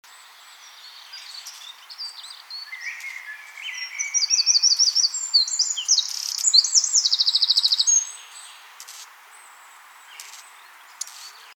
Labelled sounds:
Eurasian Wren (Troglodytes troglodytes)
- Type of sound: song
- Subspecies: indigenus
- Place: New Holland campsite, New Forest, Hampshire, England, United Kingdom
- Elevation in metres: 20
- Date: 2016-06-17 09:52